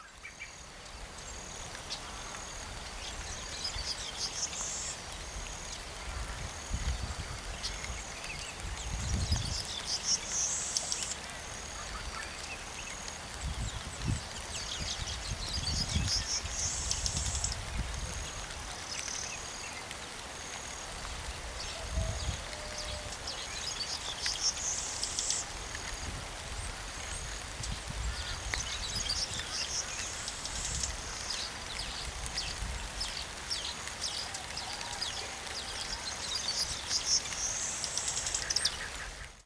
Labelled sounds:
Vieillot's Black Weaver (Ploceus nigerrimus)
- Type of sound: song
- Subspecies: nigerrimus
- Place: Busiro, Wakiso district, Uganda
- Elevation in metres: 1200
- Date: 2013-09-22 09:00
- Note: Single male singing in the rain